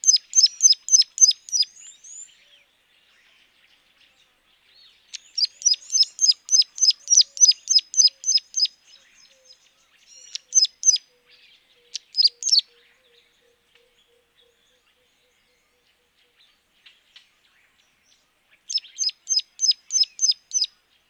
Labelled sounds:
Tawny-flanked Prinia (Prinia subflava)
- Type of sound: song